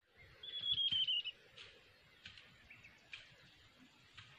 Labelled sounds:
Spectacled Weaver (Ploceus ocularis)
- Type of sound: song
- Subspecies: suahelicus
- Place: Mandegee farm, oloitoktok, Kenya
- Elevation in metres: 1500
- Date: 2021-04-23 18:04